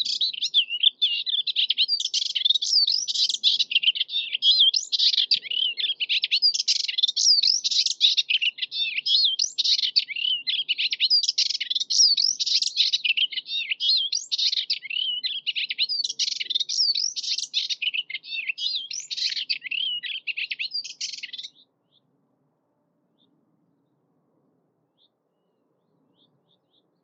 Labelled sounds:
Melodious Warbler (Hippolais polyglotta)
- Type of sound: song